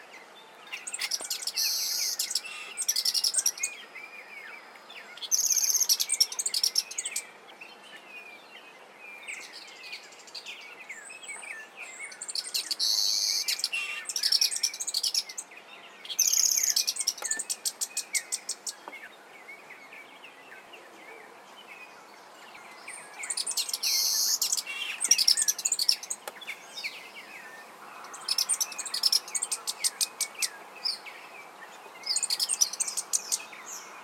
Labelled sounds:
Thick-billed Weaver (Amblyospiza albifrons)
- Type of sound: song
- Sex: male
- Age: adult
- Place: Makana Local Municipality (near Grahamstown), Western District, Eastern Cape, South Africa
- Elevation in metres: 550
- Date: 2019-10-28 09:30
- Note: Male bird singing from a reed bed in the early morning in late springtime